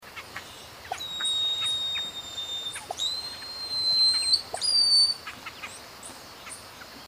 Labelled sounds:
Red-bellied Grackle (Hypopyrrhus pyrohypogaster)
- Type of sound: sharp notes are emited by one of t
- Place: Chestnut-capped Piha ProAves reserve, Colombia
- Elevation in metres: 3
- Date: 2010-04-08